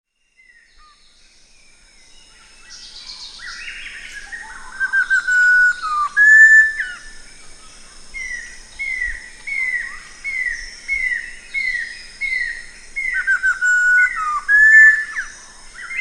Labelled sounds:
Black-throated Wren-Babbler (Turdinus atrigularis)
- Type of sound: call, song
- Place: Borneo Rainforest Lodge, Sabah, Borneo, Malaysia
- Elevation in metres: 300